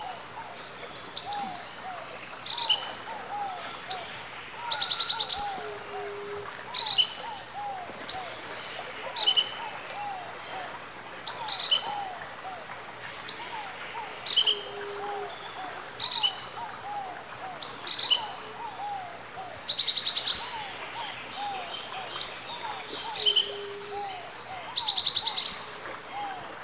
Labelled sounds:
Yellow-throated Euphonia (Euphonia hirundinacea)
- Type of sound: song
- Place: Gomez Farias area, Tamaulipas, Mexico
- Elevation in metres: 100
- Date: 2000-06-05 07:00
- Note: ID certainty 100%. (Archiv. tape 104 side A track 12 seq. A)